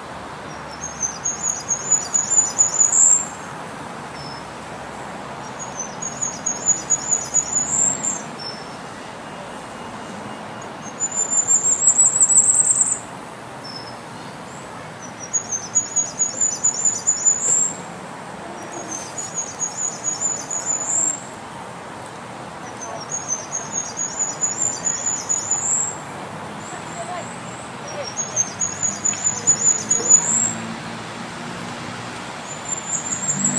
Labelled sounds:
Common Firecrest (Regulus ignicapilla)
- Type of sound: song